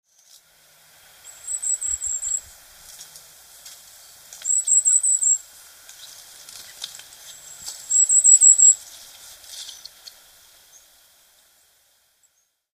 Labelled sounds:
Goldcrest (Regulus regulus)
- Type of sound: call
- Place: Friedhof der Namenlosen, Duene, Heligoland, Schleswig-Holstein, Germany
- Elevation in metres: 1
- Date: 2012-10-18 08:34
- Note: Migrant bird foraging in an area of dense sea buckthorn. Recording low-frequency filtered to get rid of aircraft-noise. Recording equipment: Sennheiser ME67, sound devices 702